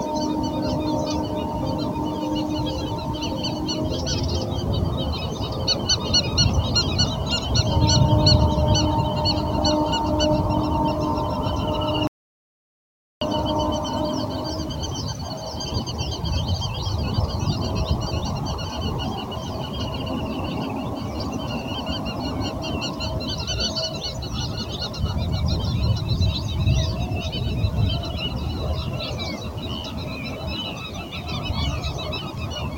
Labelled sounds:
River Lapwing (Vanellus duvaucelii)